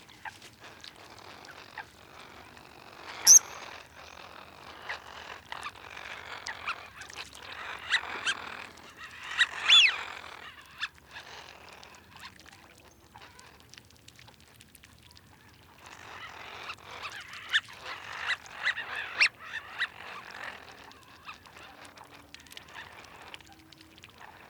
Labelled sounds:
Eurasian Wigeon (Mareca penelope)
- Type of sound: call